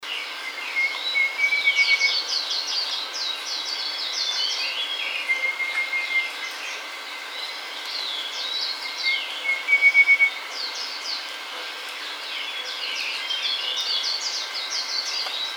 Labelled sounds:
Rufous-capped Babbler (Cyanoderma ruficeps)
- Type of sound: song
- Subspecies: praecognitum
- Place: Kwanghua (nr Fireflies), Zhuqi Township, Chiayi County, Taiwan
- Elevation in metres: 1200
- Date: 2014-05-03 06:00